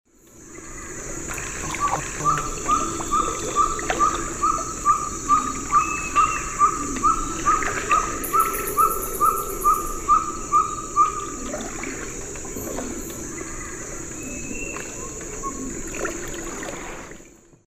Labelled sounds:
Ferruginous Pygmy Owl (Glaucidium brasilianum)
- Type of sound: song
- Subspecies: ucayalae
- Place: Orellana: Laguna Añangu ('Napo Wildlife Center'), s-bank Río Napo, Ecuador
- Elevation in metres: 235